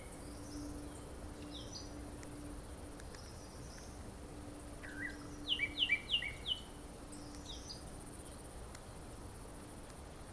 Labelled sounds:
Blue-and-white Mockingbird (Melanotis hypoleucus)
- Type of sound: song